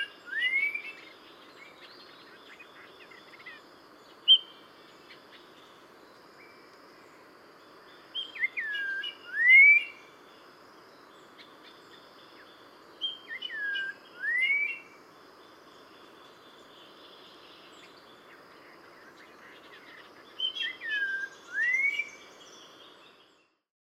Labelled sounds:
Tanzanian Illadopsis (Illadopsis distans)
- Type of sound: song